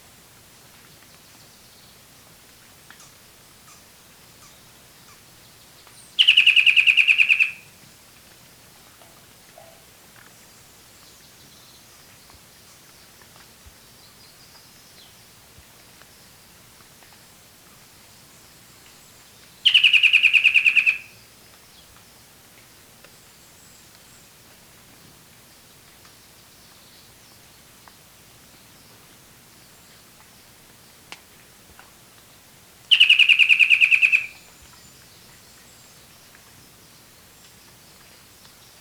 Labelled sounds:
Equatorial Antpitta (Grallaria saturata)
- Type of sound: alarm